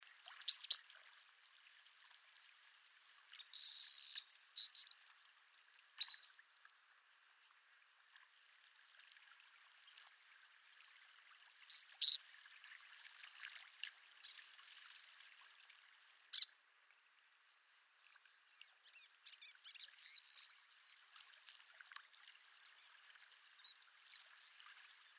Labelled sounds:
Savannah Sparrow (Passerculus sandwichensis)
- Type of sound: call, song
- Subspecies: atratus
- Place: Guásimas, Guaymas, Sonora, Mexico
- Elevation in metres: 0
- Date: 2018-05-08 11:25